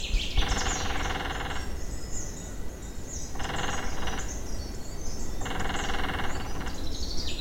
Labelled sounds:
Lesser Spotted Woodpecker (Dryobates minor)
- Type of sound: call, drumming
- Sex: male
- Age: adult
- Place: Gmina Izabelin, Kampinos national park, Poland
- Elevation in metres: 100
- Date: 2019-03-11 07:30